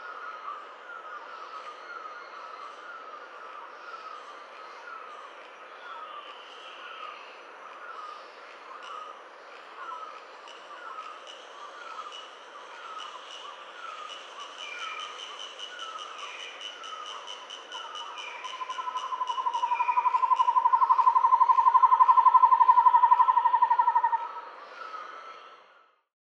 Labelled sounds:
Asian Barred Owlet (Glaucidium cuculoides)
- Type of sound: song